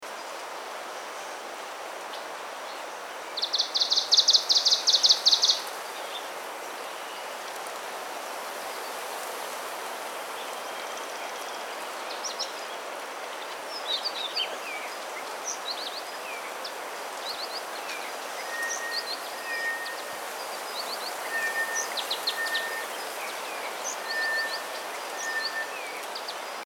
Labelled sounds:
Chapin's Apalis (Apalis chapini)
- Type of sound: song
- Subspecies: strausae
- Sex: male
- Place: Malawi, Nyika NP, Acacia stand, Northern Region
- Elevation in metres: 1900
- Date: 2015-11-30 10:41